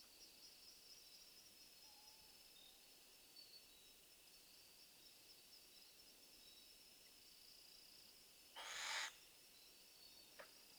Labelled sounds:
Ashy-faced Owl (Tyto glaucops)